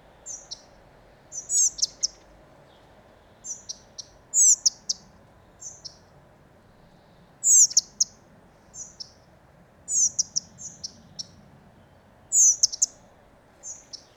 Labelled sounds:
Spotted Flycatcher (Muscicapa striata)